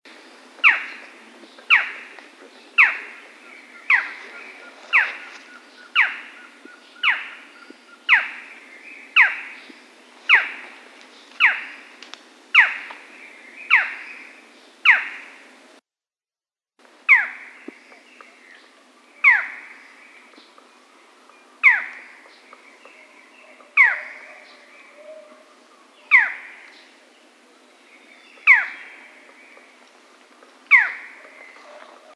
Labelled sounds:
Barred Forest Falcon (Micrastur ruficollis)
- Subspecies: ruficollis
- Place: Pindobas IV, Conceicao do Castelo-ES, Espírito Santo, Brazil
- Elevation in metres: 1100
- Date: 2004-09-05 00:00